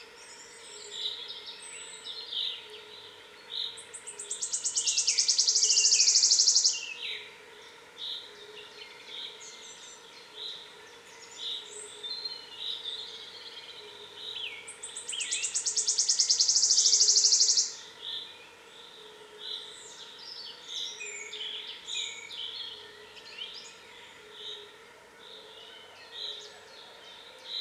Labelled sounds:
Wood Warbler (Phylloscopus sibilatrix)
- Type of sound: song